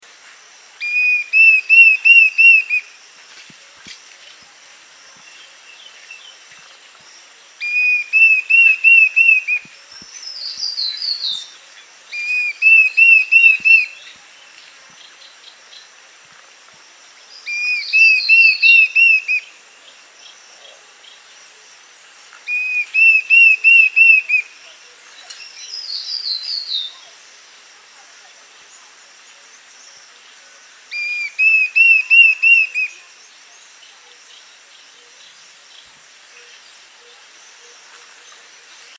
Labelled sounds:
Diederik Cuckoo (Chrysococcyx caprius)
- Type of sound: song
- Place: Kakum NP (walkway), Ghana
- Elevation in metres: 220
- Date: 2016-04-07